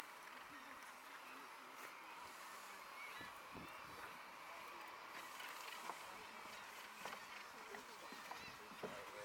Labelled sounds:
Black-legged Kittiwake (Rissa tridactyla)
- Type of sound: call
- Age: adult
- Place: Bempton Cliffs, East Riding of Yorkshire, England, United Kingdom
- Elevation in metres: 90
- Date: 2022-04-14 14:30